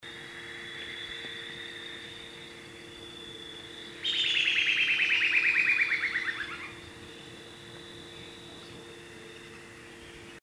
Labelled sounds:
Black-banded Woodcreeper (Dendrocolaptes picumnus)
- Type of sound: song
- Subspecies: seilerni
- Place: Magdalena: San Lorenzo ridge, Sierra Nevada de Santa Marta, Colombia
- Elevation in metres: 1950
- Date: 2007-02-01 18:10